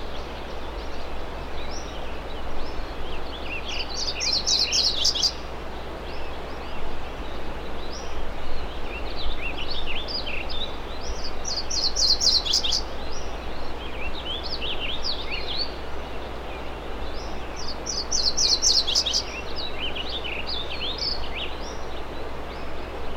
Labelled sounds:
MacGillivray's Warbler (Geothlypis tolmiei)
- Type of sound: song